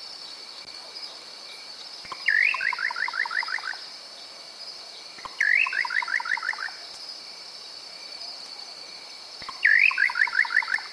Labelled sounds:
Little Nightjar (Setopagis parvula)
- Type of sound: song